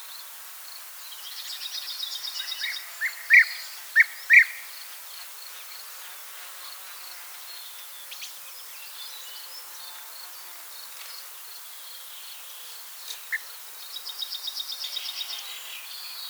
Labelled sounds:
European Bee-eater (Merops apiaster)
- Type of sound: call, flight call
- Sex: female, male
- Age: adult
- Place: Aichach-Friedberg (near Petersdorf), Swabia, Bavaria, Germany
- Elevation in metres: 480
- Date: 2023-07-09 07:42
- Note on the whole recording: Bee-eaters (out of a maximum of 5 breeding pairs) in a gravel pit (adjacent to a field copse) with numerous breeding burrows. They often sit on more or less bare tree branches with food in their beaks. Very warm, increasingly hot from 10:00. Same birds as in XC817047. Intervals shorted